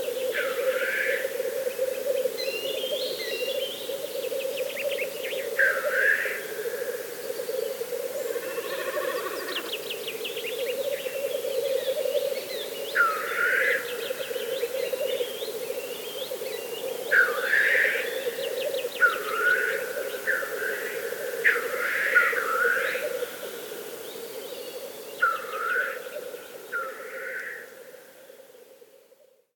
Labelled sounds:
Black Grouse (Lyrurus tetrix)
- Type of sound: song